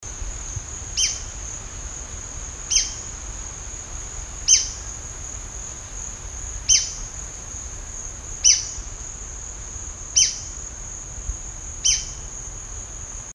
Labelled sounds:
White-crested Spadebill (Platyrinchus platyrhynchos)
- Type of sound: song
- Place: Surama Ecolodge, Guyana
- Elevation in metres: 100
- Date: 2012-01-12 11:00
- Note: Iwokrama River Lodge, Turtle Mt